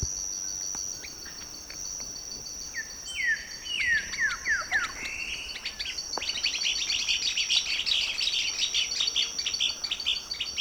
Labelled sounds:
Yellow Tyrannulet (Capsiempis flaveola)